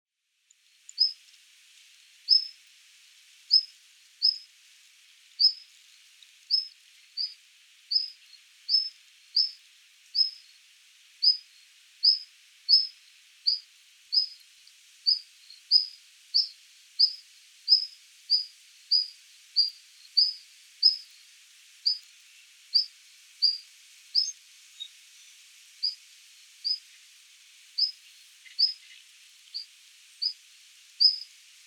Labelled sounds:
Red-flanked Bluetail (Tarsiger cyanurus)
- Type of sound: call
- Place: Jiuke Lvzhou Park, Shanghai, China
- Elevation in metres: 0
- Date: 2020-11-07 10:00